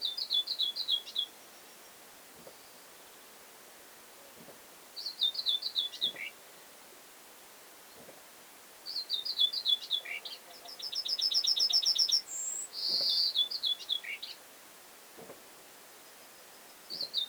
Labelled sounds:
Common Whitethroat (Curruca communis)
- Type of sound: song